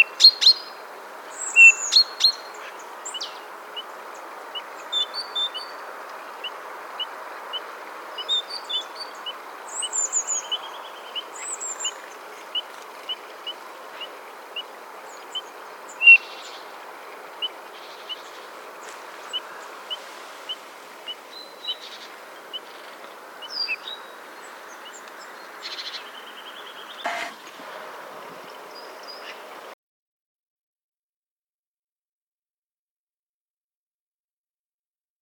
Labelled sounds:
Eurasian Bullfinch (Pyrrhula pyrrhula)